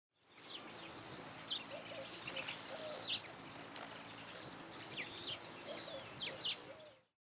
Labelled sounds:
Blue-throated Mountaingem (Lampornis clemenciae)
- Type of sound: flight call
- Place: Cave Creek Ranch, Portal, Cochise County, Arizona, United States
- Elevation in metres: 1500
- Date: 2015-05-01 11:46
- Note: at bird feeder with Black-chinned Hummingbird